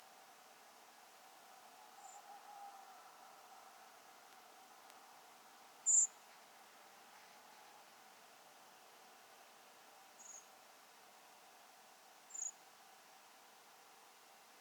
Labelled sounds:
Common Blackbird (Turdus merula)
- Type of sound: nocturnal flight call
- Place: Panazol, Haute-Vienne, Nouvelle-Aquitaine, France
- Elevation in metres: 300
- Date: 2020-10-19 02:07